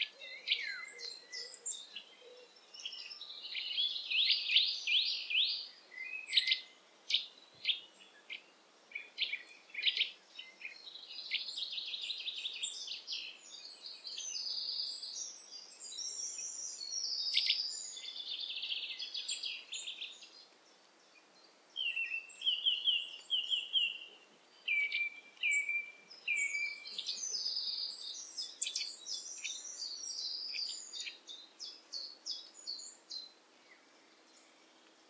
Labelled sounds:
Eurasian Nuthatch (Sitta europaea)
- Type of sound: begging call